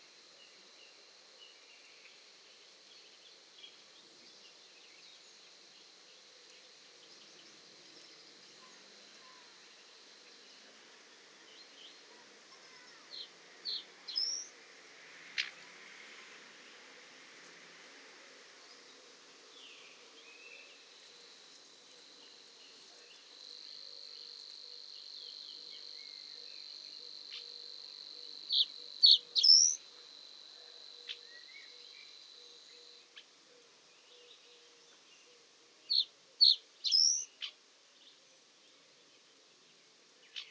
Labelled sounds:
Eurasian Reed Warbler (Acrocephalus scirpaceus)